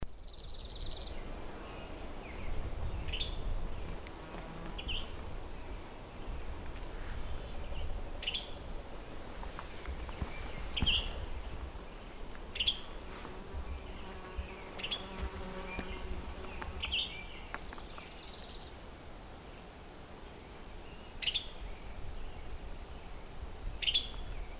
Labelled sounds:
Western Tanager (Piranga ludoviciana)
- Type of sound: call
- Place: Bowman Lake GNP, Flathead County, Montana, United States
- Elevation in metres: 1200
- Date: 2016-06-17 17:28